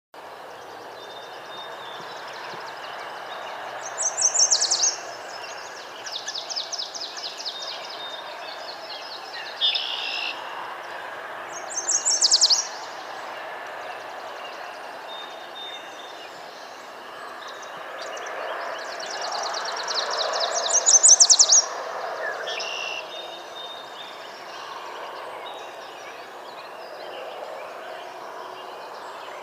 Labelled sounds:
American Yellow Warbler (Setophaga aestiva)
- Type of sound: song
- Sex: male
- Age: adult
- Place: Harmony (near Niobe), Chautauqua County, New York, United States
- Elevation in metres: 440
- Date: 2022-04-25 09:00
- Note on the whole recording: Normalized to 3dB, High Pass Filter @ 250hZ. Traffic Noise